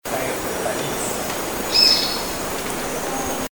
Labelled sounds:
White-ringed Flycatcher (Conopias albovittatus)
- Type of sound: call
- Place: Esmeraldas: Tesoro Escondido, Ecuador
- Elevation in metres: 240
- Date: 2021-02-16 11:52